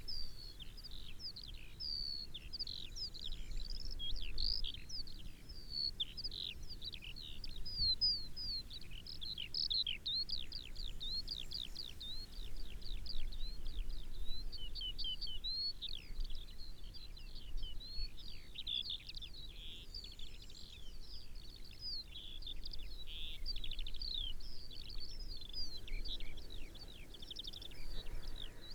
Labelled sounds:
Eurasian Skylark (Alauda arvensis)
- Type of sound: song